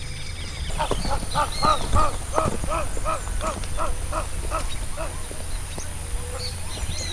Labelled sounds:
Rufescent Tiger Heron (Tigrisoma lineatum)
- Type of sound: flight call
- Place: Itapiranga, Amazonas, Brazil
- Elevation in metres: 10
- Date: 2016-07-02 09:30